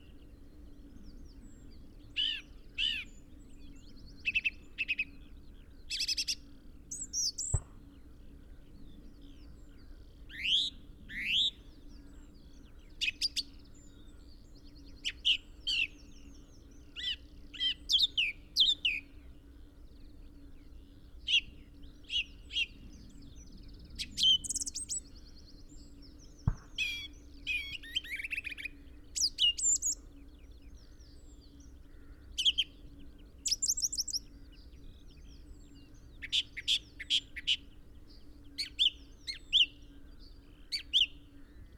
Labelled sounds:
Song Thrush (Turdus philomelos)
- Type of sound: song
- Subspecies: clarkei
- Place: Ryedale District (near Weaverthorpe), North Yorkshire, England, United Kingdom
- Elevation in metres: 110
- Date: 2018-03-24 05:50